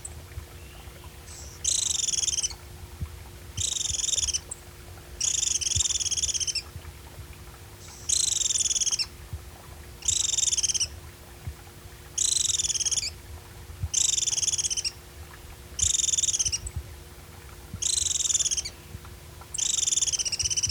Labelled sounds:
Maquis Canastero (Asthenes heterura)
- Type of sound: call